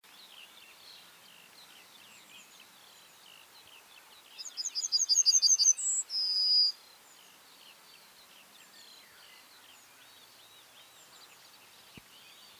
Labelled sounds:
Yellowhammer (Emberiza citrinella)
- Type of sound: song
- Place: Rheinbogen Monheim, Germany
- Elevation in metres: 40
- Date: 2021-06-11 10:08